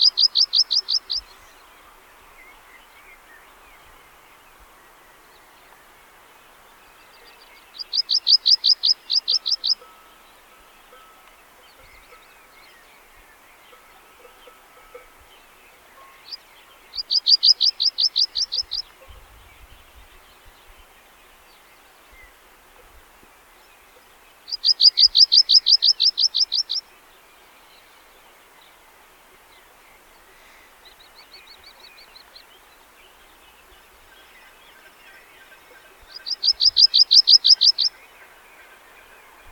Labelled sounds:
Meadow Pipit (Anthus pratensis)
- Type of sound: song